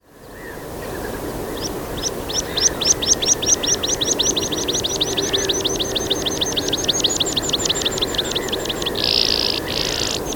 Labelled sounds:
Meadow Pipit (Anthus pratensis)
- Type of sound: song
- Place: Uppsala, Uppsala, Uppsala län, Sweden
- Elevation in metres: 0
- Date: 2022-04-10 07:00